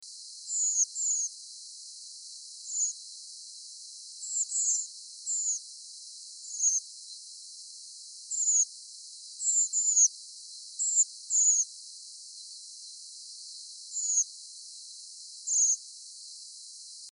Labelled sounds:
Redwing (Turdus iliacus)
- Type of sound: flight call
- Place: Lommel, Limburg, Vlaams Gewest, Belgium
- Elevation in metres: 50
- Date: 2017-10-27 10:00
- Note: Telpost Kristallijn Maatheide